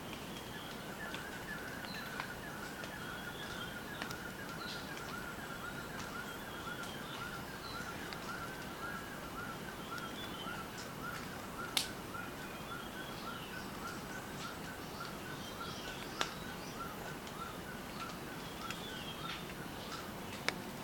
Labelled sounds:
Gorgeted Wood Quail (Odontophorus strophium)
- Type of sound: song
- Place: Gambita, Santander, Colombia
- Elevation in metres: 2400
- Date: 2019-02-09 07:05